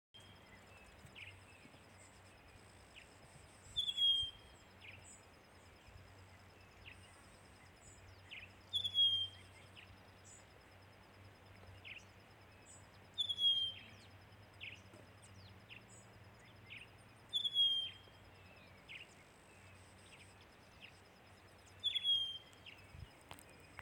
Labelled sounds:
Rosy-patched Bushshrike (Telophorus cruentus)
- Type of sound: song
- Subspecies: cathemagmenus
- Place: oljoro arusha, Tanzania
- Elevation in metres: 1000
- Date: 2020-02-14 10:21
- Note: a bird calling on top of a small bush